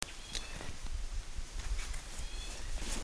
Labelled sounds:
Slaty-backed Nightingale-Thrush (Catharus fuscater)
- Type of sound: call
- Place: RNA El Dorado, Sierra de Santa Marta, Magdalena, Colombia
- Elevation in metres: 1800